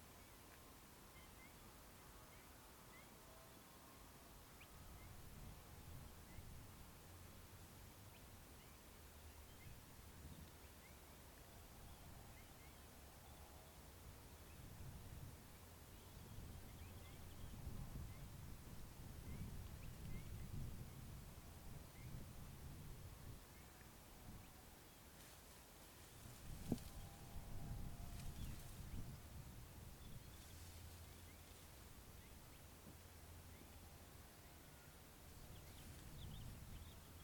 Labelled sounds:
Spotted Crake (Porzana porzana)
- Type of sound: song